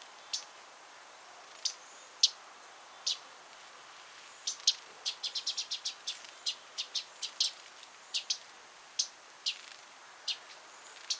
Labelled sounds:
Common Yellowthroat (Geothlypis trichas)
- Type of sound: call